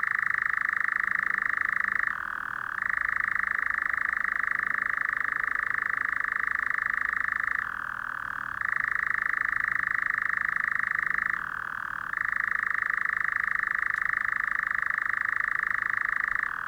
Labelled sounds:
European Nightjar (Caprimulgus europaeus)